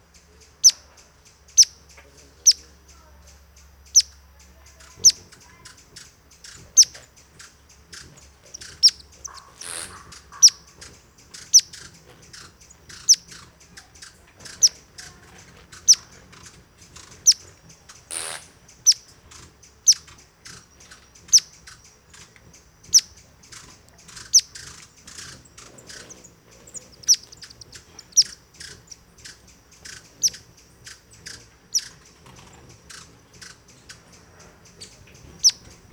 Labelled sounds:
Green-crowned Brilliant (Heliodoxa jacula)
- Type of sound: call